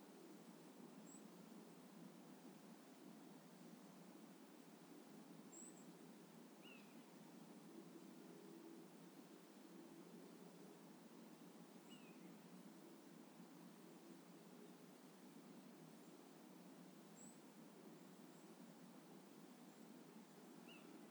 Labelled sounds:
Goldcrest (Regulus regulus)
- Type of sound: call